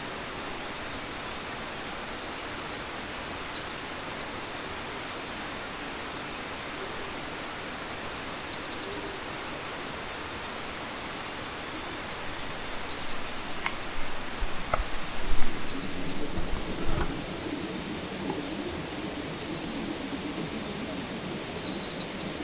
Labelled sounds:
Tablas Fantail (Rhipidura sauli)
- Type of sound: masl call